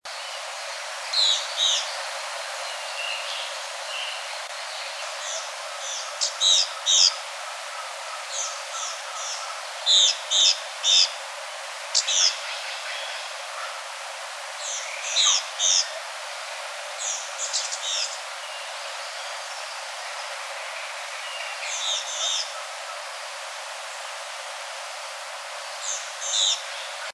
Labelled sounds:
Star-throated Antwren (Rhopias gularis)
- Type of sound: call
- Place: Itatiaia National Park, Três Picos trail, Itatiaia, Rio de Janeiro, Brazil
- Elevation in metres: 1200
- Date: 1999-10-14 00:00